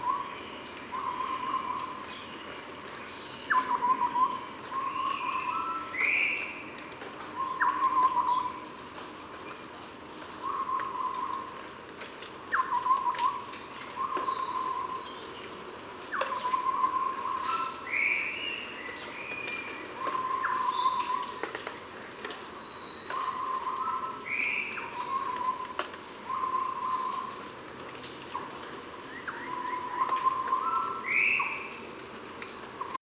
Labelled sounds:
Taiwan Scimitar Babbler (Pomatorhinus musicus)
- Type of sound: song